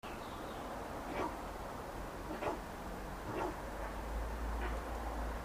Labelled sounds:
Northern Bald Ibis (Geronticus eremita)
- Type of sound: call
- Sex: female, male
- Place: frontera, cádiz, andalucía, Spain
- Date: 2017-03-01